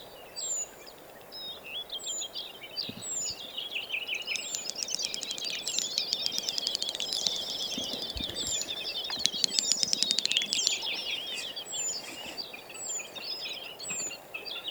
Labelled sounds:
Great Snipe (Gallinago media)
- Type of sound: lekking display male